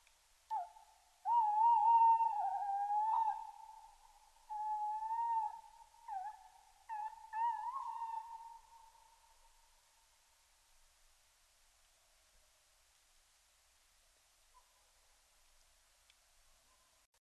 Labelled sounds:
Tawny Owl (Strix aluco)